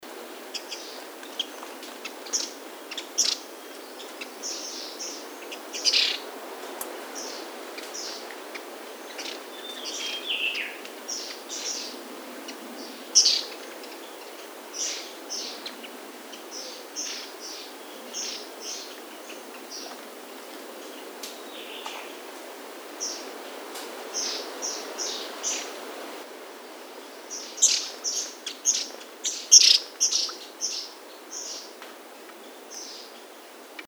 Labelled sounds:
Black-crowned Fulvetta (Schoeniparus klossi)
- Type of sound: call
- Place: Mt Bidoup peak, Vietnam
- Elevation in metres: 2100
- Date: 2014-03-05 16:32